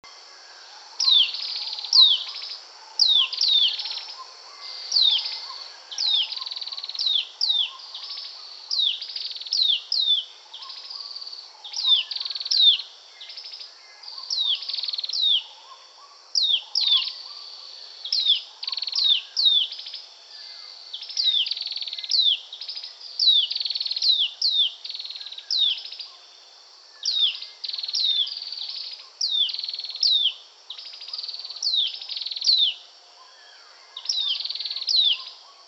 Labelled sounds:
Dark-necked Tailorbird (Orthotomus atrogularis)
- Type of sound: song
- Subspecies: major
- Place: Tioman Island, south of Juara Village, Malaysia
- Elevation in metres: 1
- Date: 2013-09-28 08:08